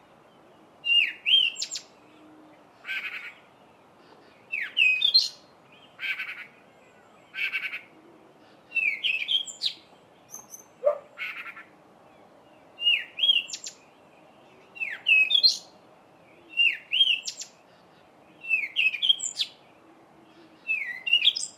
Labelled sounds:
Cape Robin-Chat (Cossypha caffra)
- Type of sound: song